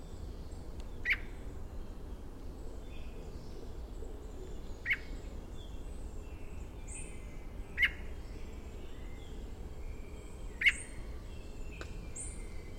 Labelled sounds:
White-throated Thrush (Turdus assimilis)
- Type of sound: call
- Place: Mex DF entrance Desierto de los Leones, Mexico
- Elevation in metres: 2900
- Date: 2016-06-18 10:00